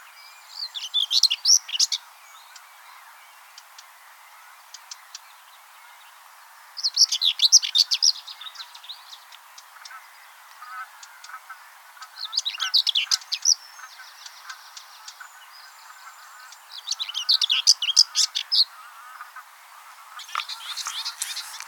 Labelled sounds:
Common Whitethroat (Curruca communis)
- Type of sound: song
- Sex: male
- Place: Middleton Lakes RSPB, Staffordshire, England, United Kingdom
- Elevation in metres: 60
- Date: 2021-03-23 08:30